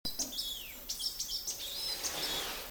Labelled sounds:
Magpie Tanager (Cissopis leverianus)
- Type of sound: song
- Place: São Miguel Arcanjo, São Paulo, Brazil
- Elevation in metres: 650
- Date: 2014-03-03 07:30